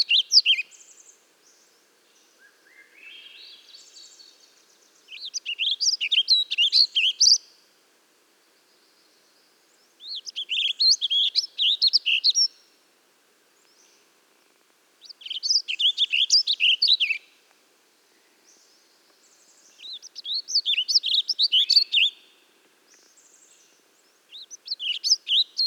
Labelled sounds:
Warbling Vireo (Vireo gilvus)
- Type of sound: song